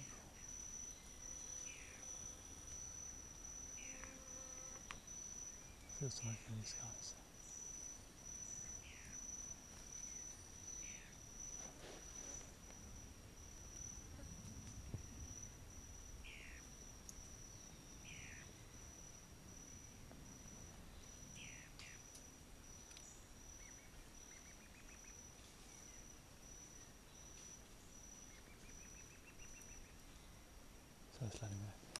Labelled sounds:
Parker's Antbird (Cercomacroides parkeri)
- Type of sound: call
- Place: Santa Cecilia, Serrania de San Lucas, Colombia
- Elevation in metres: 1550
- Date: 2010-01-08 09:30
- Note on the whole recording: Female, same individual as that singing in previous track